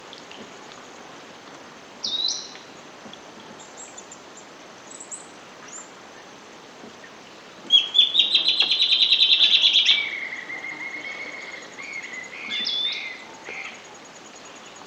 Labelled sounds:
Forest Elaenia (Myiopagis gaimardii)
- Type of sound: call
- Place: Ecuador Cuyabeno National Park, Scumbios, Ecuador
- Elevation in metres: 220
- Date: 2013-05-11 11:30